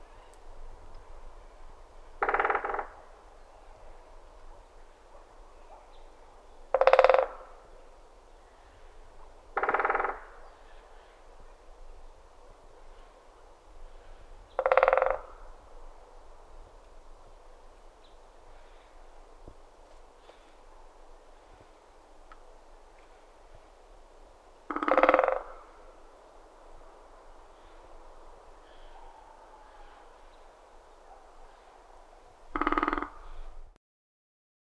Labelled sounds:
Great Spotted Woodpecker (Dendrocopos major)
- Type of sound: drumming